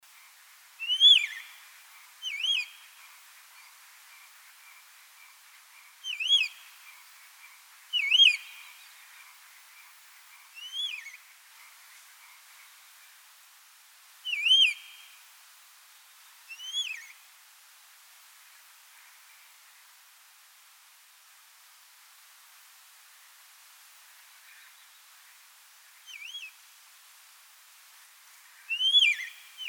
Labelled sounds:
Tristram's Starling (Onychognathus tristramii)
- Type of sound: song
- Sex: female, male
- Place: Tanomah, Aseer Province, Saudi Arabia
- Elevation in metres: 2300
- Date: 2014-01-24 07:30
- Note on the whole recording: Male and female duetting on cliff in morning sun